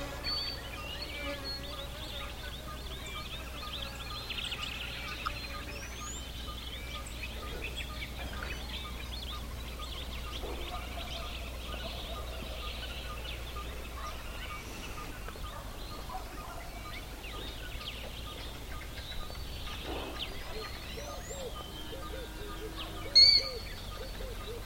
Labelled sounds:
Knysna Woodpecker (Campethera notata)
- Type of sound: call